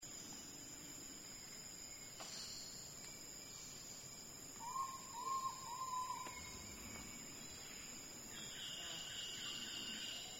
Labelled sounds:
Ivory-breasted Pitta (Pitta maxima)
- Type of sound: song
- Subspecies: maxima
- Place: Central Weda, Central Halmahera Regency, North Maluku, Indonesia
- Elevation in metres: 170
- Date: 2015-02-23 08:30
- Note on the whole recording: This individual was calling with three notes instead of the usual two. At this location at least three birds were calling, all c 5-10 meter high in trees